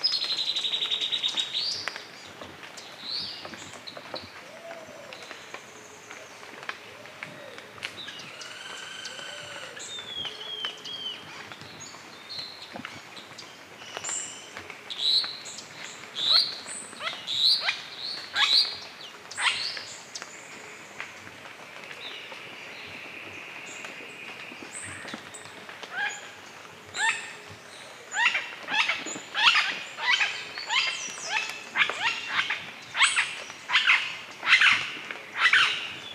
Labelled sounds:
Blond-crested Woodpecker (Celeus flavescens)
- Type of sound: call